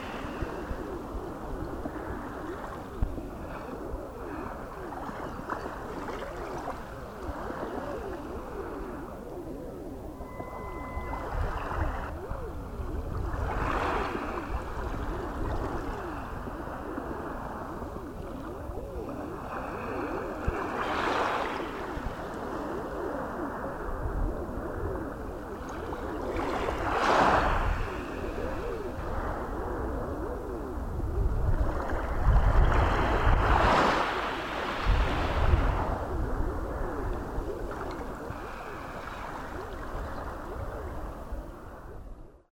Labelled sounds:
Common Eider (Somateria mollissima)
- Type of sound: call